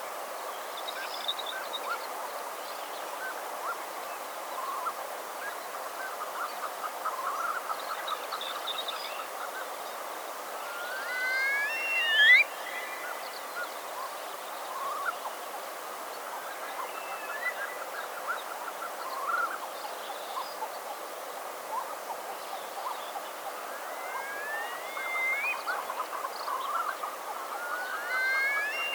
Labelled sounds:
Altai Snowcock (Tetraogallus altaicus)